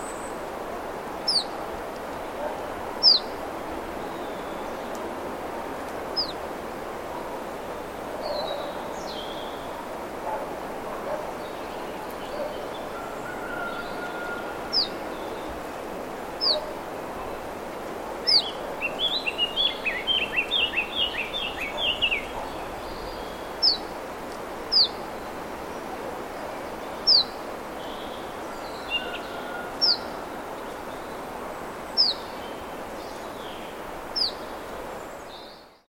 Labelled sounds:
Iberian Chiffchaff (Phylloscopus ibericus)
- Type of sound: call